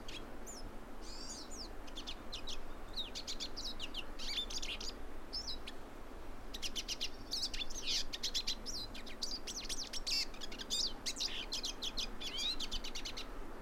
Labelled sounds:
Pine Siskin (Spinus pinus)